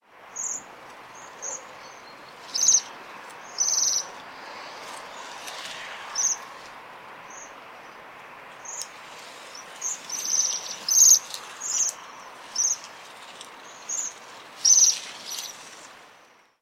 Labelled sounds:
Bohemian Waxwing (Bombycilla garrulus)
- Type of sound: call
- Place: Hämeenlahti, Jyväskylä, Central Finland, Finland
- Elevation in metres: 80
- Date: 2006-10-12 07:00